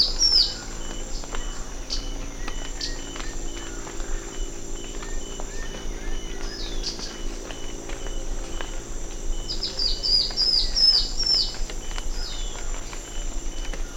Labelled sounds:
Black-throated Antbird (Myrmophylax atrothorax)